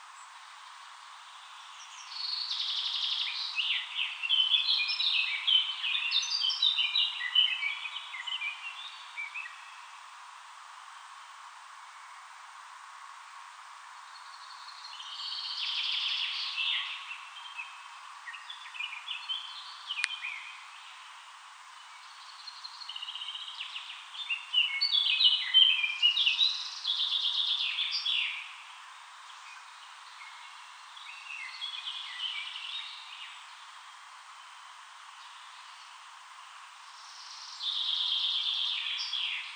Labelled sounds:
Eurasian Blackcap (Sylvia atricapilla)
- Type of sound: song